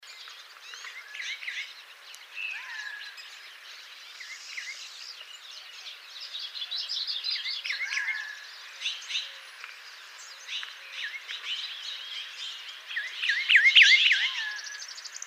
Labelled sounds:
Pyrrhuloxia (Cardinalis sinuatus)
- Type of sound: call, song, song phrases
- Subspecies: sinuatus
- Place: Portal, Arizona, United States
- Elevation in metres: 1400
- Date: 2015-04-23 07:43